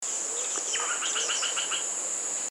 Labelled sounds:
Uniform Swiftlet (Aerodramus vanikorensis)
- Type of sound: flight call
- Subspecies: yorki
- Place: Nimbokrang, Papua, Indonesia
- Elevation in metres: 70
- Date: 2014-07-27 16:12
- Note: Brief calls (4 in total) at c 5000Hz